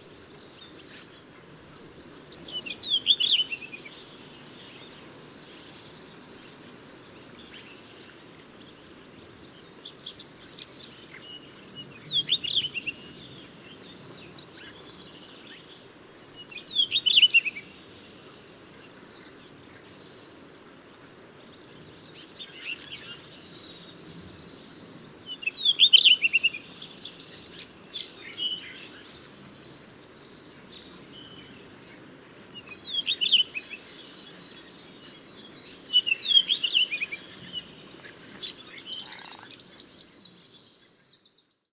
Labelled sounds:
Blue Rock Thrush (Monticola solitarius)
- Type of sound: song